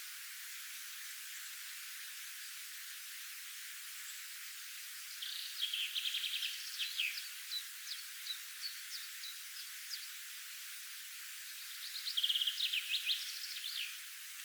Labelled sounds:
Common Chaffinch (Fringilla coelebs)
- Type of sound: song